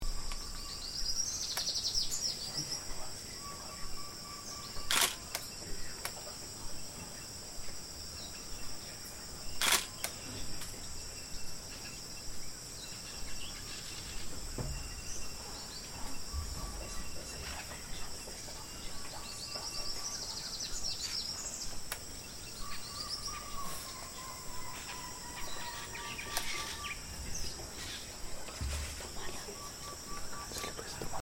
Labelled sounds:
Olive-bellied Sunbird (Cinnyris chloropygius)
- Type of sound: song
- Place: Lobeke National Park, Petite savanna, Cameroon
- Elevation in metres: 420
- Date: 2019-03-14 09:00
- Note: Male heard near the platform, at forest edge. Recording distance was 20 meters